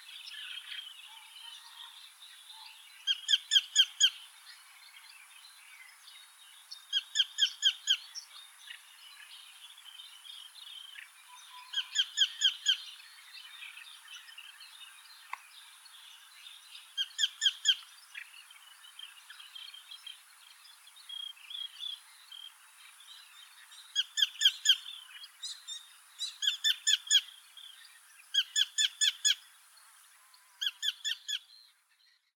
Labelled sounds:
Collared Kingfisher (Todiramphus chloris)
- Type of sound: call